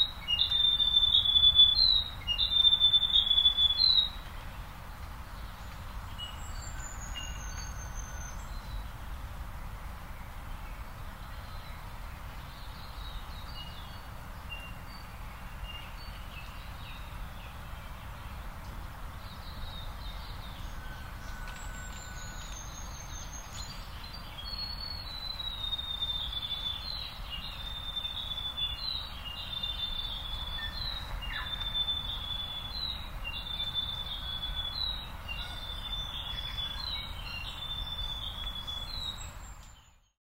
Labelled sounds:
Grey Gerygone (Gerygone igata)